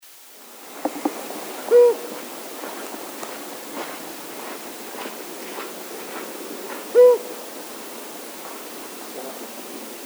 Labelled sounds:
Flammulated Owl (Psiloscops flammeolus)
- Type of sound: song
- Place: Cerro San Felipe, Oaxaca, Mexico
- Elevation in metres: 2900
- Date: 2017-02-15 22:30
- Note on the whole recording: Response to playback from a bird perched about 4m up in pine in mixed pine-oak forest. Possibly the same bird as in XC302865 (same territory)